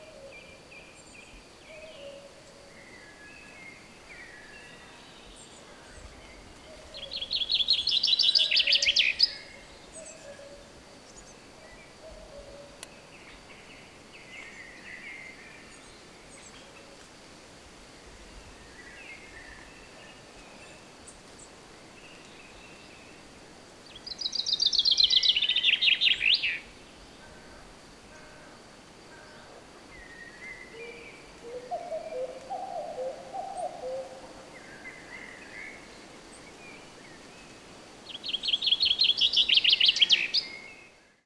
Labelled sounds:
Common Chaffinch (Fringilla coelebs)
- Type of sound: song